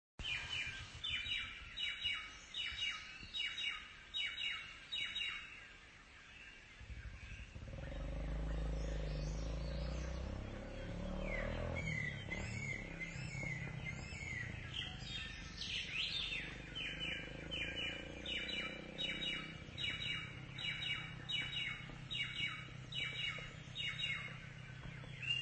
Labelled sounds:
Bare-throated Whistler (Pachycephala nudigula)
- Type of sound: song
- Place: Langke Rembong, Manggarai, Nusa Tenggara Timur, Indonesia
- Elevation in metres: 1700
- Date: 2018-10-03 06:20